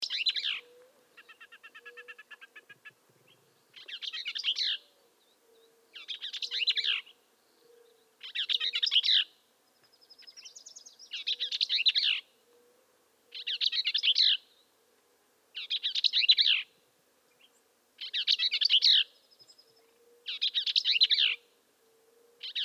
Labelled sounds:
Bell's Vireo (Vireo bellii)
- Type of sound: song
- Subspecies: arizonae
- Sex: male
- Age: adult
- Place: Round Valley, Chiricahua Mountains, Cochise Co., Arizona, United States
- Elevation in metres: 1300
- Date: 2020-04-06 07:28
- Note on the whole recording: changed perches that were 4-5 m up on leafless hackberries and desert willows several times, going farther away at the end; individual no 2 recorded today, i.e., different from the one recorded earlier; several times it gave an atypical series of soft enh notes before a song, e.g., after 0:47 and the next couple of songs